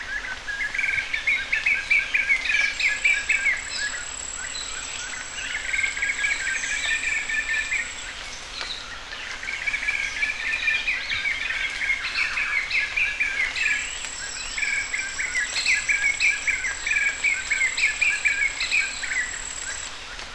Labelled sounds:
White-fronted Nunbird (Monasa morphoeus)
- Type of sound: song
- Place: Carajás, Salobo area, Pará, Brazil
- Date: 2005-01-17 13:00
- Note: ID certainty 90%. (Archiv. tape 355 side B track 7 seq. A)